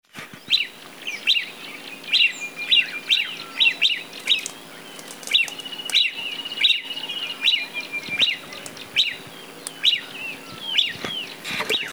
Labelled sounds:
Miombo Wren-Warbler (Calamonastes undosus)
- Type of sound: song
- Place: Akagera fringes near Nyankora, Rwanda
- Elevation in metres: 1350
- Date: 2010-11-07 10:00
- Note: 2 birds calling and wing-snapping (can just be heard): observed clearly disputing a territorial boundary. Like Marcell's recording, this is the undosus ssp 'Pale Wren-warbler'